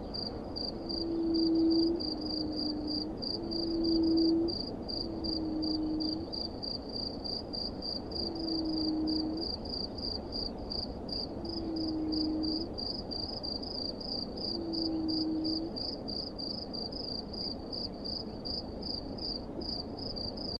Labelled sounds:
Common Buttonquail (Turnix sylvaticus)
- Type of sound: song